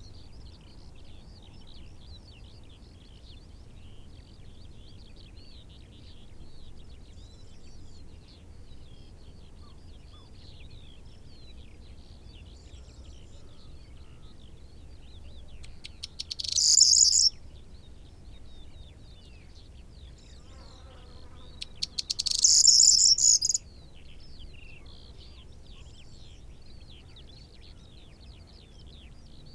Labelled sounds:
Corn Bunting (Emberiza calandra)
- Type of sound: song